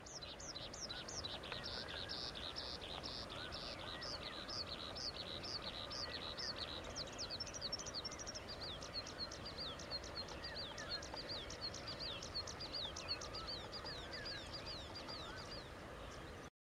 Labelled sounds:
Oriental Skylark (Alauda gulgula)
- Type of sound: call, flight call
- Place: Pardaha, Durgapur, Bardhaman, West Bengal, India
- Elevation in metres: 80
- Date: 2014-03-29 7:24